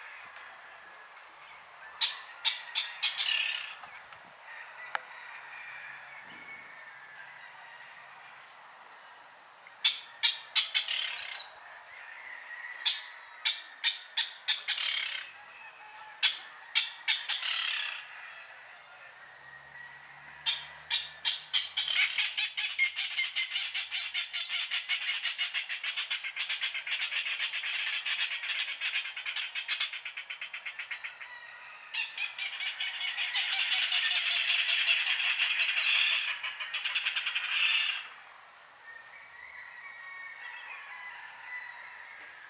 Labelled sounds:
Clapper Rail (Rallus crepitans)
- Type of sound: call